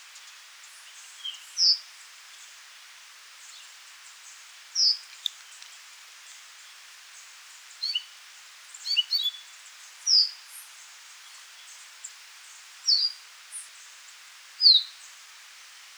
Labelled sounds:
Thick-billed Euphonia (Euphonia laniirostris)